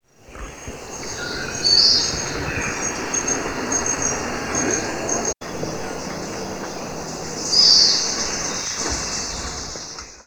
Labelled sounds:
Greenish Elaenia (Myiopagis viridicata)
- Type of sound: call
- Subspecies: accola
- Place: Parque Nacional Carara, Puntaneras, Costa Rica
- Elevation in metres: 10
- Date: 2000-03-14 7:00
- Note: lightly filtered and edited for time